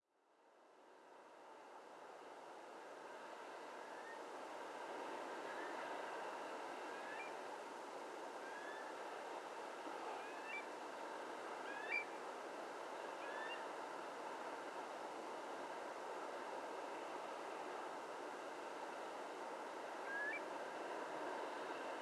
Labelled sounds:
Eurasian Curlew (Numenius arquata)
- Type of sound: nocturnal flight call
- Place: Landsort, Nynäshamn Municipality, Stockholms län, Sweden
- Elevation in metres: 10
- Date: 2022-04-07 03:30